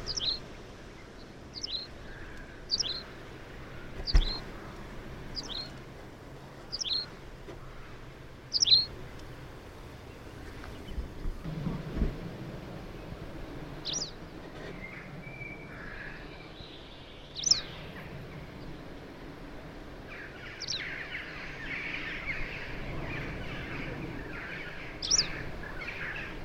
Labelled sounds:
Tawny Pipit (Anthus campestris)